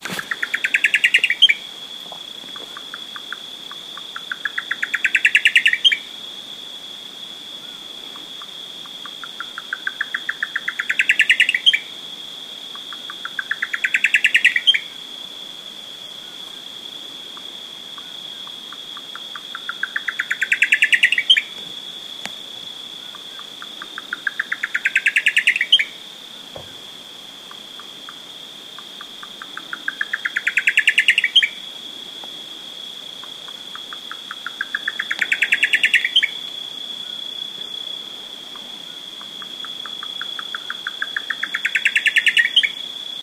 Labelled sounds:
Buff-collared Nightjar (Antrostomus ridgwayi)
- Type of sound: song
- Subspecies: ridgwayi
- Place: Proctor Rd., Pima County, Arizona, United States
- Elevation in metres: 1300
- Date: 2015-06-03 23:00
- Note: Continuing individual